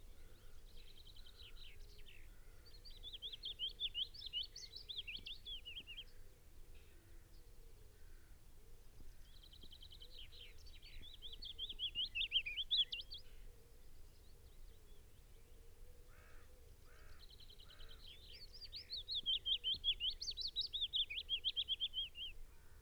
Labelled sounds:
Willow Warbler (Phylloscopus trochilus)
- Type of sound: song
- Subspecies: trochilus
- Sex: male
- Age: adult
- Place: Ryedale District, (near Helperthorpe), North Yorkshire, England, United Kingdom
- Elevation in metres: 80
- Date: 2019-06-13 06:27
- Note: Willow warbler song ... not filtered ... parabolic ... background